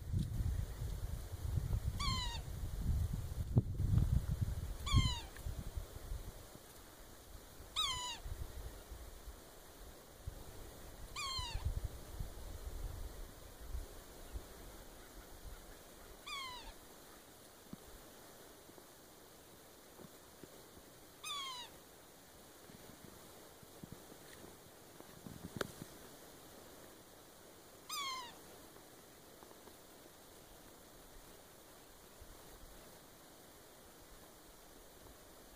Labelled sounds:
Red-naped Sapsucker (Sphyrapicus nuchalis)
- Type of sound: call